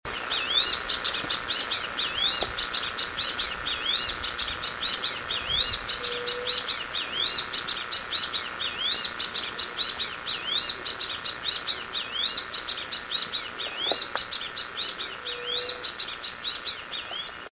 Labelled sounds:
Grey-eyed Greenlet (Hylophilus amaurocephalus)
- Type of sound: song
- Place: Corumbataí, Brazil
- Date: 2005-03-09
- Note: After play-back